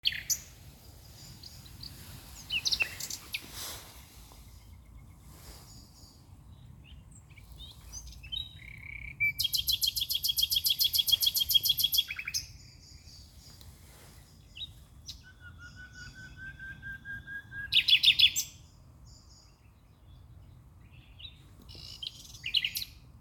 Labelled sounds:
Common Nightingale (Luscinia megarhynchos)
- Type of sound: song
- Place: Göttingen, Lower Saxony, Germany
- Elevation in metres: 160
- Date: 2024-04-26 20:30